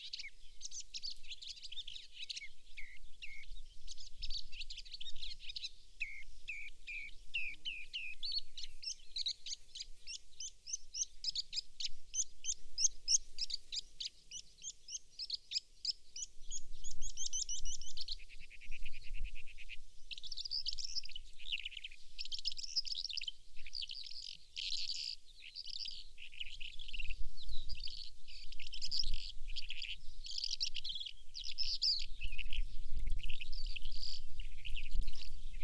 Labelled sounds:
Calandra Lark (Melanocorypha calandra)
- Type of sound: song
- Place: Altamura, Città Metropolitana di Bari, Puglia, Italy
- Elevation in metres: 480
- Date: 2018-04-28 17:30